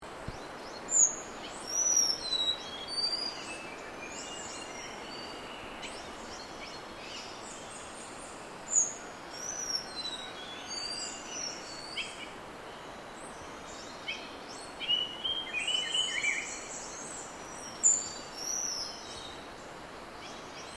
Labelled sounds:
White-throated Jungle Flycatcher (Vauriella albigularis)
- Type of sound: song
- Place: Negros; Mt. Canlaon, Philippines
- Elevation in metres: 750
- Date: 2010-04-30
- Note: Previously published on AVoCet as AV10729. Certainty: 100%. ID determined by: not specifically indicated; recordist normally sees birds recorded and indicates if any question. GPS: estimate from Google Earth